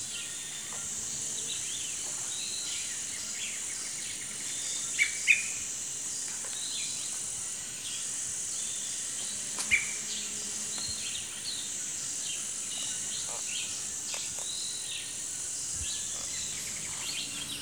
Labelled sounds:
Lawrence's Thrush (Turdus lawrencii)
- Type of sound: call